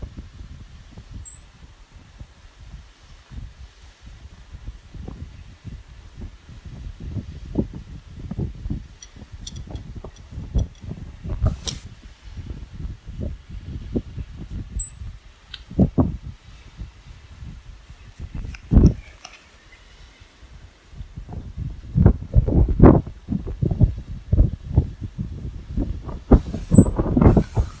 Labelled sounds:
Nelson's Sparrow (Ammospiza nelsoni)
- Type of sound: call
- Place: Blue Goose Trail, Sabine National Wildlife Refuge, Cameron Parish, Louisiana, United States
- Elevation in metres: 0
- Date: 2016-12-28 14:30
- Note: Amplification, high pass filter, and noise reduction used in Audacity. Same bird(s) as XC383489